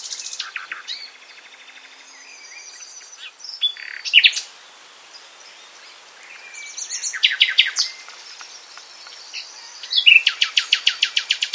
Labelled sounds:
Common Nightingale (Luscinia megarhynchos)
- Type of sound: song